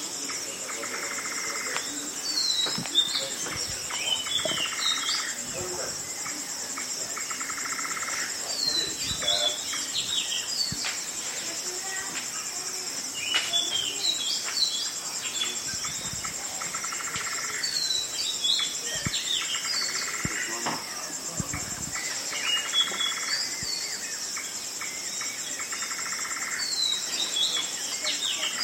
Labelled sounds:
Indian Nightjar (Caprimulgus asiaticus)
- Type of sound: song
- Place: Baaz Resort, Pench NP, Madhya Pradesh, India
- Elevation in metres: 460
- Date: 2011-05-25 04:53